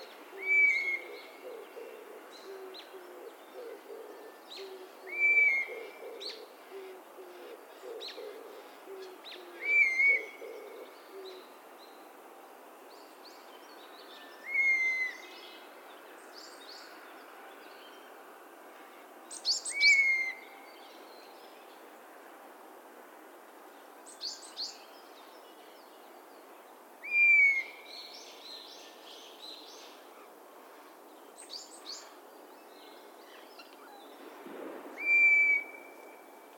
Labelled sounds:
White's Thrush (Zoothera aurea)
- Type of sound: song